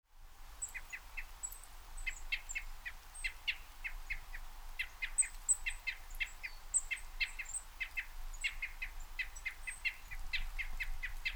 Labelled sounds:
Red Crossbill (Loxia curvirostra)
- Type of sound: excitement call, flight call
- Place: Gmina Lipowiec Kościelny, mławski, mazowieckie, Poland
- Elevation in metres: 170
- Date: 2017-01-15 12:00